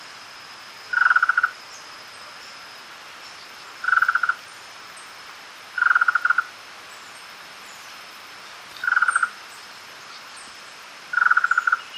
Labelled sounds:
Surucua Trogon (Trogon surrucura)
- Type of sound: call, song
- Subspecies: surrucura
- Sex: male
- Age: adult
- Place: Aparecida de Goiânia, Goiás - Serra das areias, Brazil
- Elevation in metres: 1000
- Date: 2020-12-23 9:13